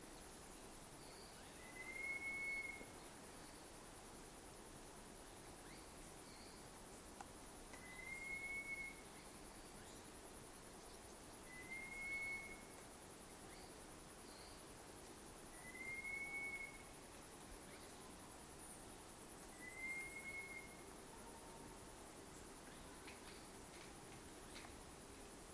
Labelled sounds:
Bicolored Antpitta (Grallaria rufocinerea)
- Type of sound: song
- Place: Reserva Rio Blanco, Aguas de Manizales, Manizales, Colombia
- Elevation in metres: 2575
- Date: 2011-12-02 11:30
- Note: After playback. Distance to mic. 8m. Same individual